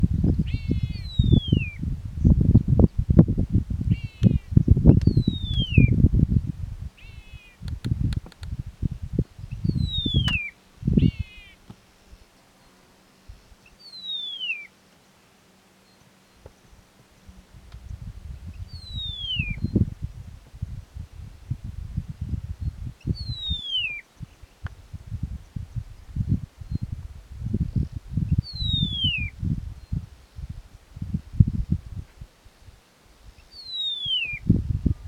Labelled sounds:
Eastern Long-billed Lark (Certhilauda semitorquata)
- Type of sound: song
- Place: Golden Gate National Park, Free State, South Africa
- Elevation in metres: 1700
- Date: 2018-01-05 10:00
- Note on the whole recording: A single bird calling from the ground next the the road, near a rocky ridge in open grassland. The lark is giving the clear descending whistles, the cat-like 'mewing' given a few times in the first half of the recording (e.g. at 00:08) is the alarm call of Cape Longclaw